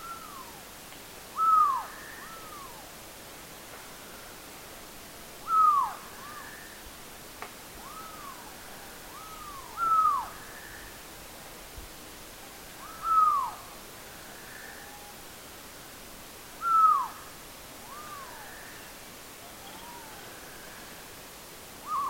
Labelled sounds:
Bar-tailed Trogon (Apaloderma vittatum)
- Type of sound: call